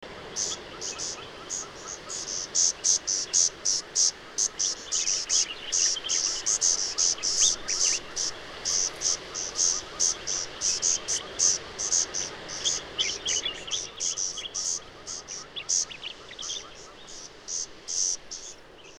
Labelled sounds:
Tawny-flanked Prinia (Prinia subflava)
- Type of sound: alarm call
- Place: Fatick, Fatick, Senegal
- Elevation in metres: 0
- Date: 2007-01-31 09:00